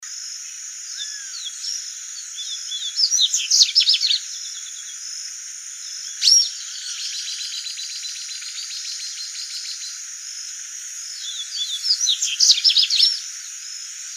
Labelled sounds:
Double-collared Seedeater (Sporophila caerulescens)
- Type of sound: song
- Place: Reserva Ecológica de Guapiaçu, RJ, Brazil
- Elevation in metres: 30
- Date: 2007-11-29 16:00